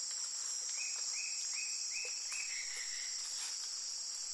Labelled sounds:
Pearly Antshrike (Megastictus margaritatus)
- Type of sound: song
- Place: Alto Japurá, margem direita., Brazil
- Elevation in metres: 90
- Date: 2014-09-01 07:30